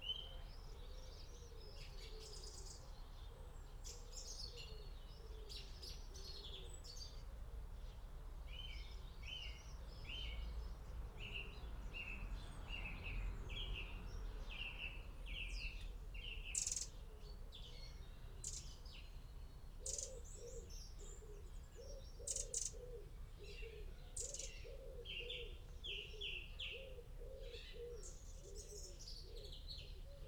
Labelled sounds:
Dunnock (Prunella modularis)
- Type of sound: song